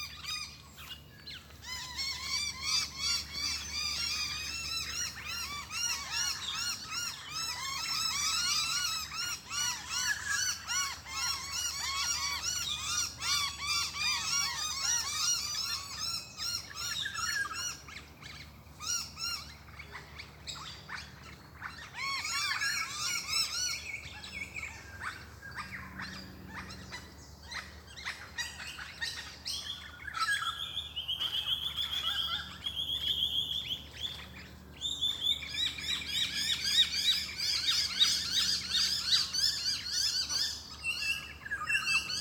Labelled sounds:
Noisy Miner (Manorina melanocephala)
- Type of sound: call